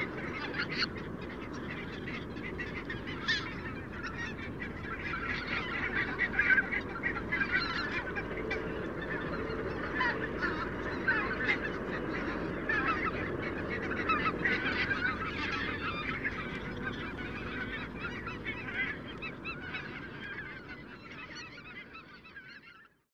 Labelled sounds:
Barnacle Goose (Branta leucopsis)
- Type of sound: call